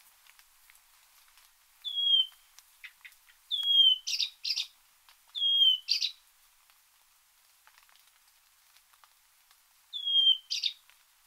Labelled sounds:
Blyth's Reed Warbler (Acrocephalus dumetorum)